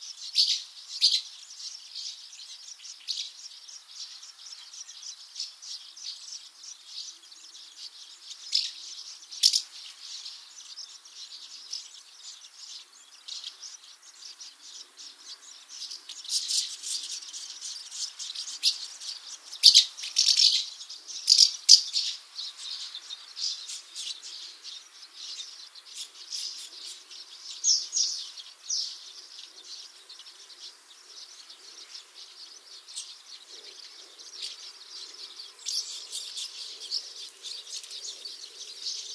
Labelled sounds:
Common House Martin (Delichon urbicum)